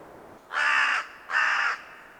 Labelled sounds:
Carrion Crow (Corvus corone)
- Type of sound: call
- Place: Rechka Mishiha village at Baikal Ringing Station, Tankhoy, Irkutsk, Russian Federation
- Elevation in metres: 461
- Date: 2018-05-27 11:14